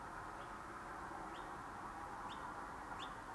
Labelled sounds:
Spotted Crake (Porzana porzana)
- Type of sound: nocturnal flight call
- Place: Middelburg, Middelburg, Zeeland, Netherlands
- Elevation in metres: 0
- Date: 2020-05-08 04:08